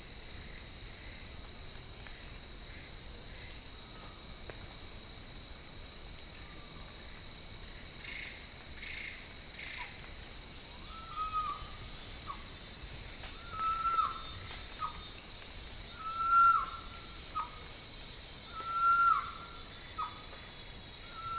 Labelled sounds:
Pavonine Quetzal (Pharomachrus pavoninus)